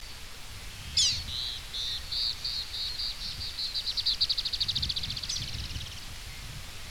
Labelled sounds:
Many-striped Canastero (Asthenes flammulata)
- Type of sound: song
- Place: Papallacta pass, Pichincha, Ecuador
- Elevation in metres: 3000
- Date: 2006-02-12 08:30
- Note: ID certainty 100%. (Archiv. tape 191 side A track 4 seq. B)